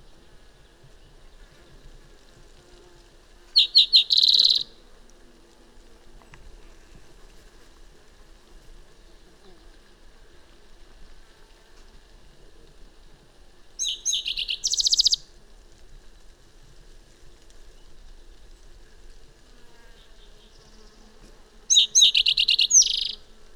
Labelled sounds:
Spotted Towhee (Pipilo maculatus)
- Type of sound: song